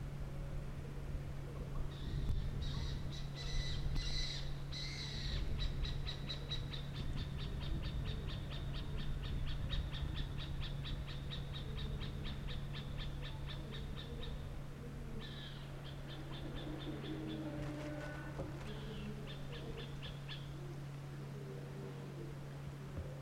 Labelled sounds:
Burrowing Owl (Athene cunicularia)
- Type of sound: call
- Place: Aeropuerto Internacional Chacalluta, Arica, Región de Arica y Parinacota, Chile
- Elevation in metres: 60
- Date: 2016-12-03 22:30